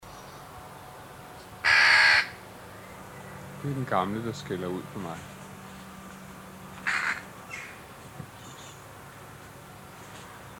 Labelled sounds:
Western Jackdaw (Coloeus monedula)
- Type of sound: scold of adults near young
- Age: adult
- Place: Fairyhill, Denmark
- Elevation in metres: 25
- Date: 1982-06-20